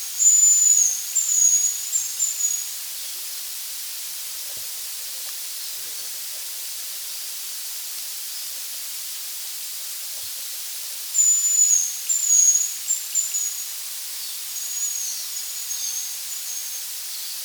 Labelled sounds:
Hazel Grouse (Tetrastes bonasia)
- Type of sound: song